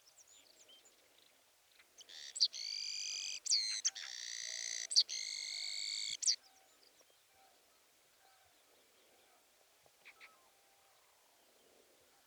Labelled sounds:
Pechora Pipit (Anthus gustavi)
- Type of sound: song